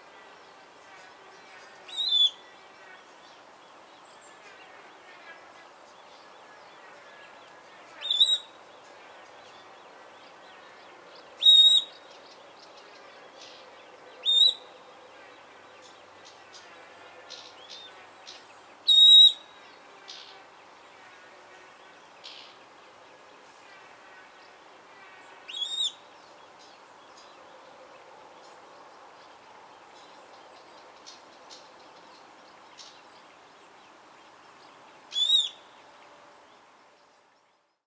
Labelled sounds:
Water Rail (Rallus aquaticus)